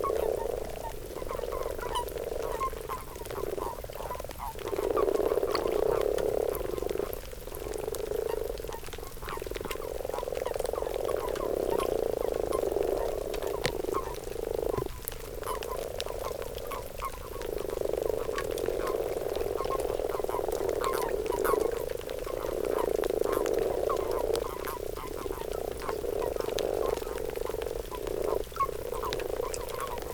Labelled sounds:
Common Frog (Rana temporaria)
- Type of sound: advertisement call